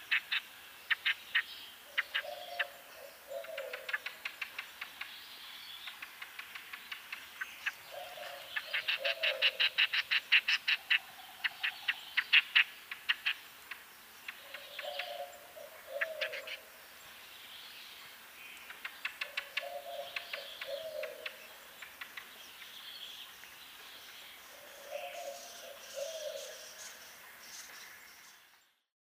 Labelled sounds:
Cactus Wren (Campylorhynchus brunneicapillus)
- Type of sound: call